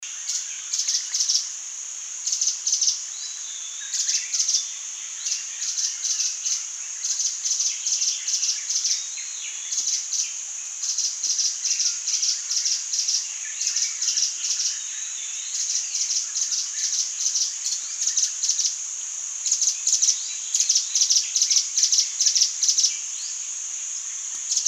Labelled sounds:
Black-faced Rufous Warbler (Bathmocercus rufus)
- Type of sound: song
- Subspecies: vulpinus
- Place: Rondo Retreat garden and nearby trail system, Kakamega Forest, Kakamega County, Kenya
- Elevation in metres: 1600
- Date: 2018-11-22 10:05